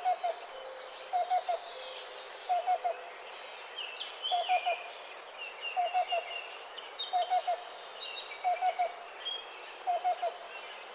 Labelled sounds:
Black-billed Cuckoo (Coccyzus erythropthalmus)
- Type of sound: song